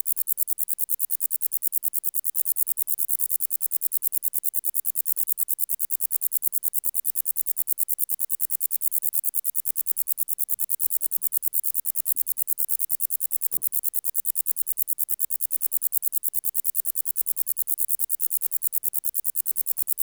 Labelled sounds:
Croatian Meadow Bush-cricket (Bicolorana kraussi)
- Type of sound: calling song